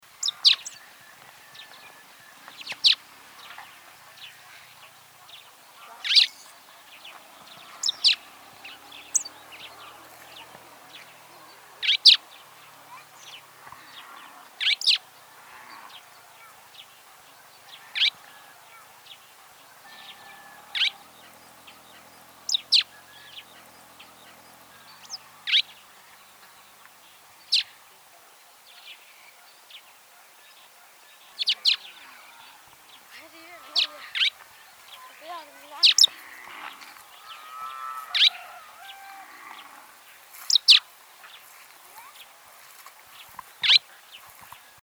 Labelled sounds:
Shelley's Sparrow (Passer shelleyi)
- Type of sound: call
- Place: Liben plains, Oromia, Ethiopia
- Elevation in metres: 1600
- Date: 2015-12-19